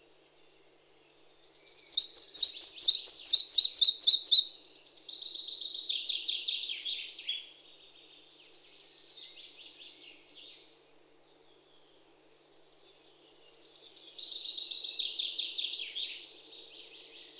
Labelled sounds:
Red-breasted Flycatcher (Ficedula parva)
- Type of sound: song